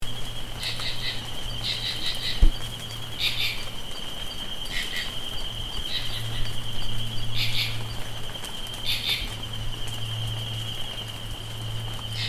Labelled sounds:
Inca Jay (Cyanocorax yncas)
- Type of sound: song
- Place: Heliconia, Antioquia, Colombia
- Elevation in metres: 1900
- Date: 2017-06-28 08:00